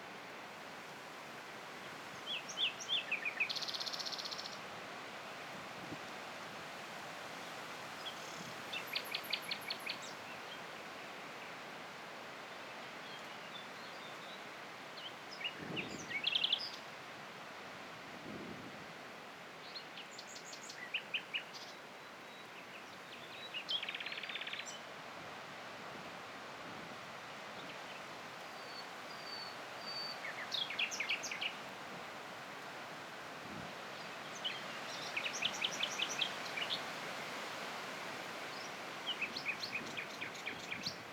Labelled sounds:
Common Nightingale (Luscinia megarhynchos)
- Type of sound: song